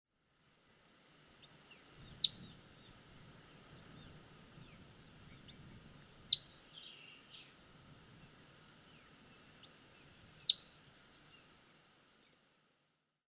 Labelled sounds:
Serra Finch (Embernagra longicauda)
- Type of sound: canto
- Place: Morro do Pai Inácio, Brazil
- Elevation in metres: 950
- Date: 2018-03-27 07:00